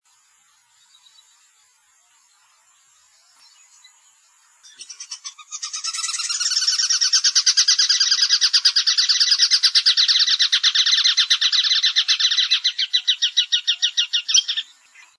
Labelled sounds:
Rufous-fronted Thornbird (Phacellodomus rufifrons)
- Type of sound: call, song
- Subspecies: rufifrons
- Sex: female, male
- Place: Fazenda Baixo da Lasca, Francisco Sá, Minas Gerais, Brazil
- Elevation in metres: 650
- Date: 2002-01-04 08:00
- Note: Duet of a pair near a nest